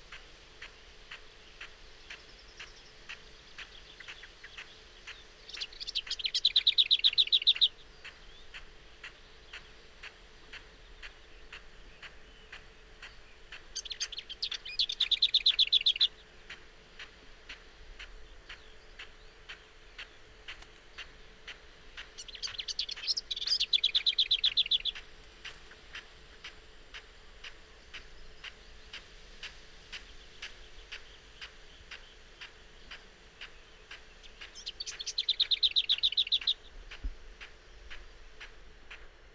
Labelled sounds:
Lesser Whitethroat (Curruca curruca)
- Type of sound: song